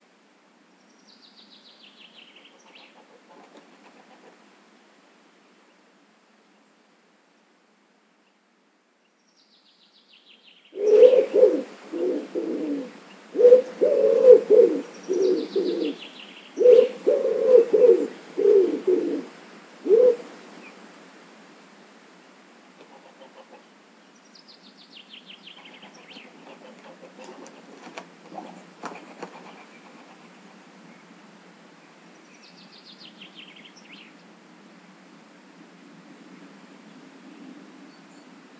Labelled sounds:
Common Wood Pigeon (Columba palumbus)
- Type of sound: call
- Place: Neuburg-Schrobenhausen (near Neuburg), Oberbayern, Bayern, Germany
- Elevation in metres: 380
- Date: 2015-03-23 09:30
- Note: & 'wing sound' --at rim of mixed forest in an 'snag-tree area'-- sound was trapped! ..."Vielen Dank an Maximilian R.!! -der meinen recorder Vorort Brachte"